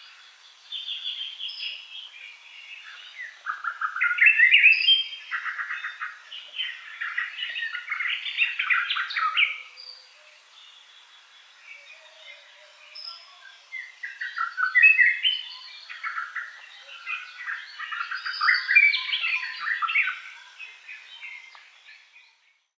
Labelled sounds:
Little Greenbul (Eurillas virens)
- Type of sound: song